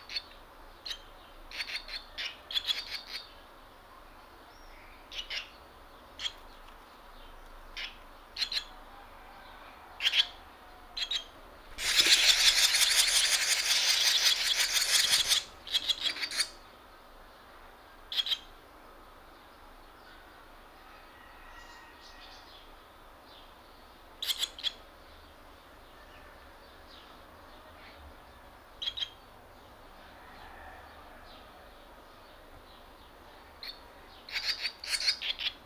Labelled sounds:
Barn Swallow (Hirundo rustica)
- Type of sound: begging call